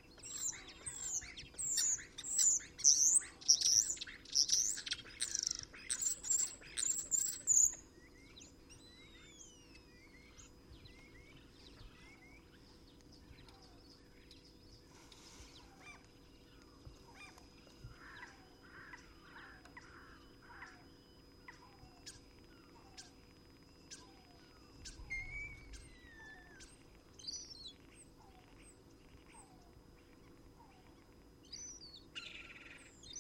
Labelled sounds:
Common Starling (Sturnus vulgaris)
- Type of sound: call